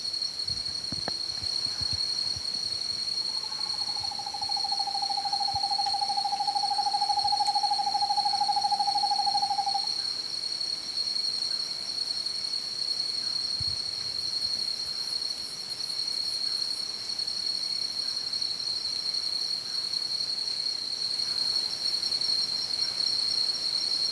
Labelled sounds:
Black-capped Screech Owl (Megascops atricapilla)
- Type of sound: song
- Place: Reserva Natural del Bosque Mbaracayú, Paraguay
- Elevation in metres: 170
- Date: 2014-09-11 20:00